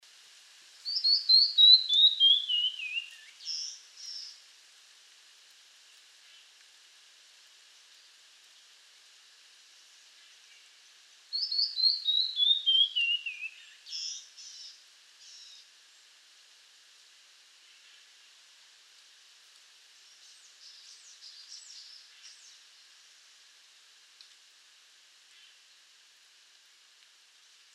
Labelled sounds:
Canyon Wren (Catherpes mexicanus)
- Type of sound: song
- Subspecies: meliphonus
- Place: Rancho Santa Barbara, Sonora, Mexico
- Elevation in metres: 900
- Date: 2018-05-12 09:13
- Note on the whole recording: interval altered at 0:50; Arroyo Santa Barbara; individual no 1 recorded on this date, of two